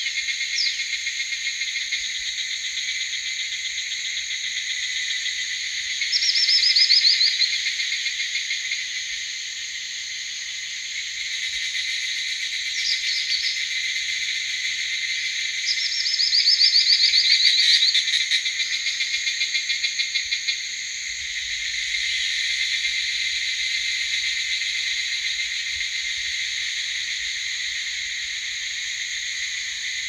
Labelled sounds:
Grey Elaenia (Myiopagis caniceps)
- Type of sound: song